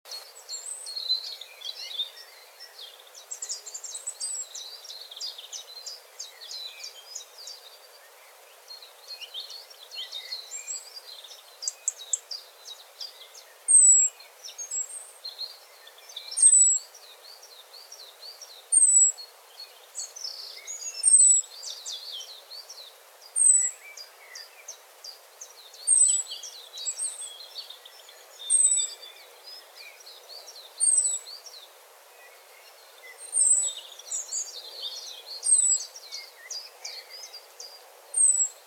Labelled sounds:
European Robin (Erithacus rubecula)
- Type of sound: call, song
- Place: augsburg-siebentischwald-ehem. behringer hof, Germany
- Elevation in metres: 500
- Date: 2017-03-28 16:30